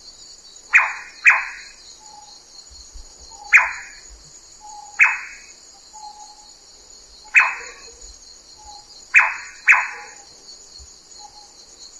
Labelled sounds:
Mees's Nightjar (Caprimulgus meesi)